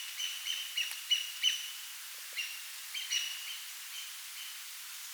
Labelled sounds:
Crowned Hornbill (Lophoceros alboterminatus)
- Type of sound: call
- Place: Dibililo camp, daily trips from camp, Mafwemiro forest, Mpwapwa, Dodoma Region, Tanzania
- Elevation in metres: 2065
- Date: 2019-06-08 10:24